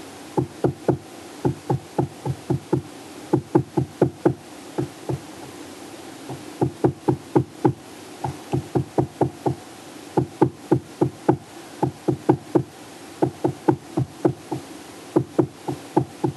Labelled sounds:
Black Woodpecker (Dryocopus martius)
- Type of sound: drumming